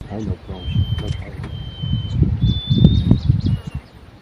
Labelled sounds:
Grey-headed Nigrita (Nigrita canicapillus)
- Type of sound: song
- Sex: male
- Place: Ngorongoro crater rim, Arusha Region, Tanzania
- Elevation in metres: 2300
- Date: 2022-11-08 11:11
- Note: vocalising naturaly after playback